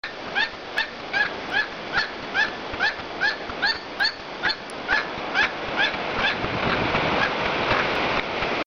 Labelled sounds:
Blue-throated Toucanet (Aulacorhynchus caeruleogularis)
- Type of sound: song
- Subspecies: caeruleogularis
- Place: Monteverde, Costa Rica
- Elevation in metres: 1350